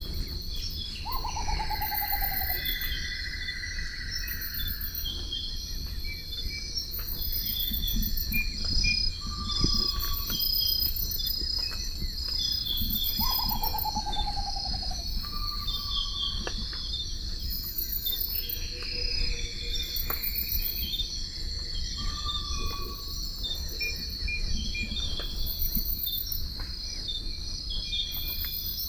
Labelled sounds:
Rufous Potoo (Nyctibius bracteatus)
- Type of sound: song
- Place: Reserva Florestal Adolpho Ducke, Manaus, Amazonas, Brazil
- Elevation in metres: 80
- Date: 2015-07-30 05:41
- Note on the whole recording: ID 100% certain; filter: noise removal; primary terra firme forest (PPBio grid). Recorded with Zoom H5n and a Telinga PRO-X System